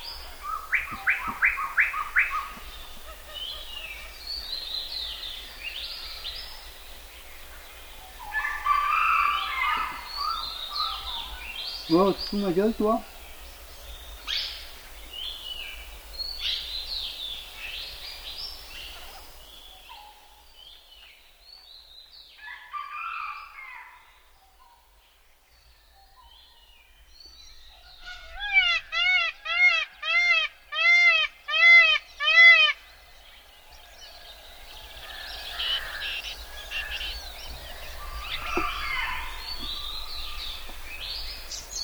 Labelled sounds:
Red Junglefowl (Gallus gallus)
- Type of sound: call